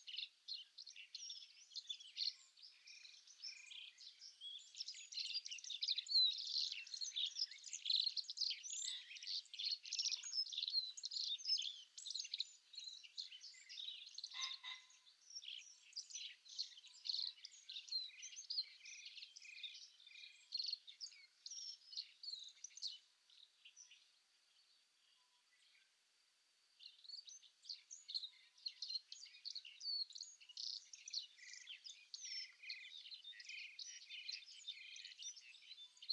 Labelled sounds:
Black-faced Bunting (Emberiza spodocephala)
- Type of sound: subsong